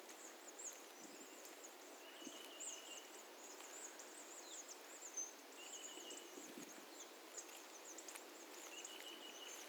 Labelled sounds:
Hawfinch (Coccothraustes coccothraustes)
- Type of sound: flight call
- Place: Waldeck-Frankenberg (near Vöhl), Kassel, Hessen, Germany
- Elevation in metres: 280
- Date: 2020-02-08 13:00